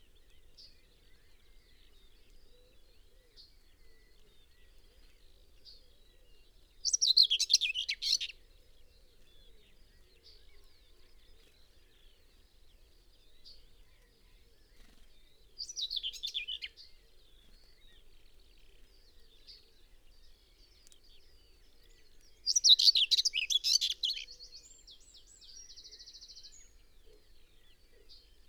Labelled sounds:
Common Whitethroat (Curruca communis)
- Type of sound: song